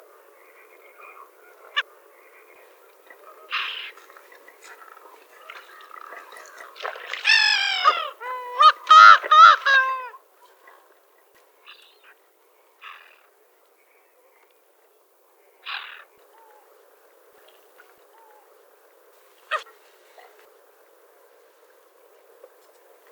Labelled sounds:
Slender-billed Gull (Chroicocephalus genei)
- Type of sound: call, flight call
- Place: Orbetello, Provincia di Grosseto, Toscana, Italy
- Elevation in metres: 0
- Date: 2018-02-04 16:00